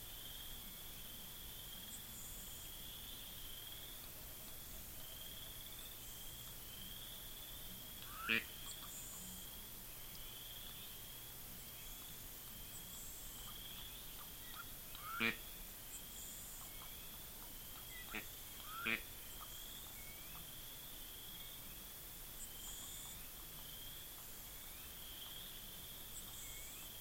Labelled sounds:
Gadwall (Mareca strepera)
- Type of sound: call